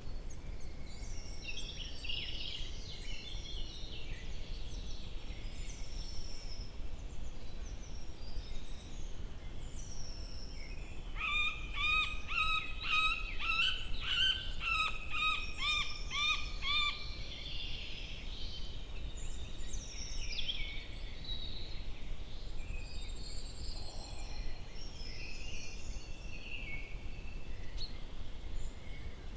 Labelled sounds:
Middle Spotted Woodpecker (Dendrocoptes medius)
- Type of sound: song